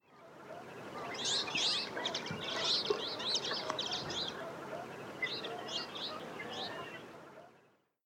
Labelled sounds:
Twite (Linaria flavirostris)
- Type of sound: flight call
- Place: Blackrock, Louth, County Louth, Ireland
- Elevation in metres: 10
- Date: 2021-12-27 10:30